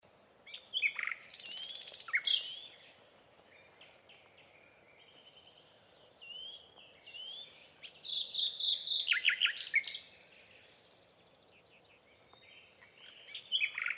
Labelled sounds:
Common Nightingale (Luscinia megarhynchos)
- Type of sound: song
- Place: Navàs, El Bages, Catalunya, Spain
- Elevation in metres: 550
- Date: 2023-04-16 09:00